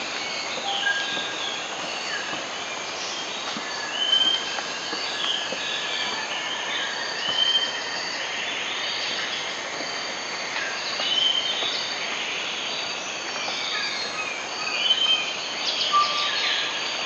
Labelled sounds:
Malayan Black Magpie (Platysmurus leucopterus)
- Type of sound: song
- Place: Taman Negara, Pahang, Malaysia
- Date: 2019-04-20 07:48
- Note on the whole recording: Not sure which babbler is making the one whistle call. Pretty chaotic recording, the bird making the Windows 95 call is the Black Magpie